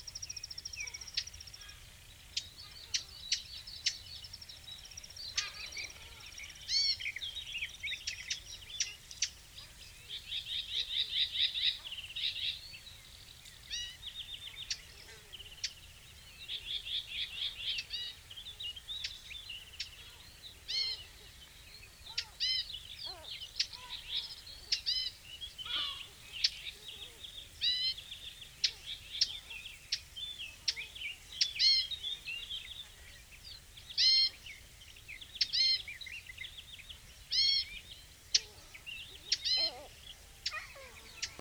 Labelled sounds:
Eurasian Blackcap (Sylvia atricapilla)
- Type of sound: alarm call